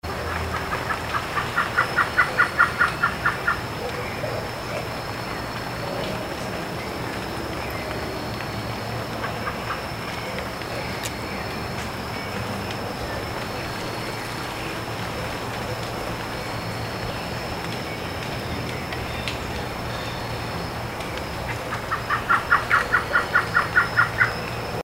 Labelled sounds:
Clay-colored Thrush (Turdus grayi)
- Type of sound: call
- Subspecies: casius
- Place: Hotel Bougainvillea, San Jose, Costa Rica
- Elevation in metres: 1500
- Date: 2012-06-27